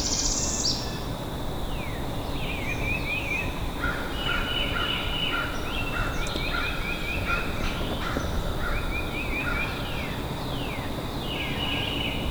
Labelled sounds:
Northern Parula (Setophaga americana)
- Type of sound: song